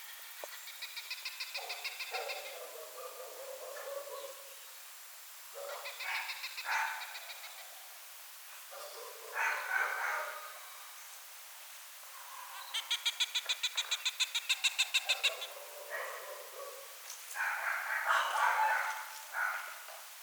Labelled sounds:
Cooper's Hawk (Accipiter cooperii)
- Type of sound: call, dog, frog, human
- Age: adult
- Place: Privanzas Los Mochis Ahome, Sinaloa, Mexico
- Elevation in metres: 10
- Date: 2020-03-17 18:00